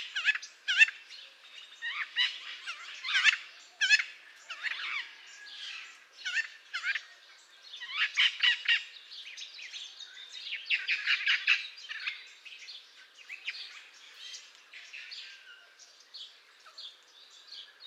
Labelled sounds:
White-fronted Amazon (Amazona albifrons)
- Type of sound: call